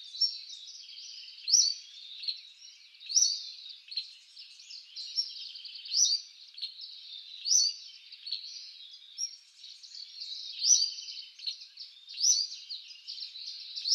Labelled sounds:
Cordilleran Flycatcher (Empidonax occidentalis)
- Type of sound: dawn song